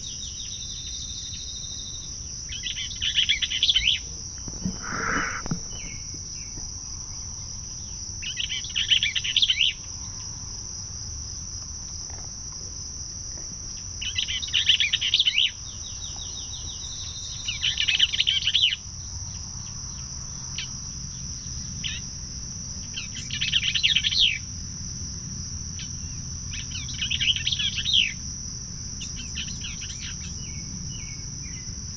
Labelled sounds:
Bell's Vireo (Vireo bellii)
- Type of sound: song
- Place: Bluegrass fish and Wildlife Area, United States
- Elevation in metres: 125
- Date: 2011-06-28